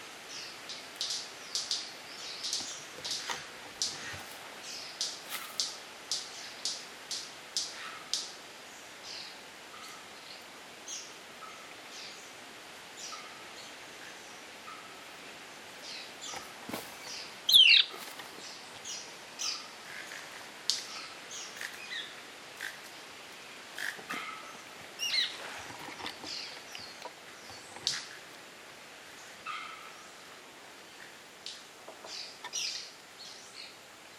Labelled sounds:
White-bearded Manakin (Manacus manacus)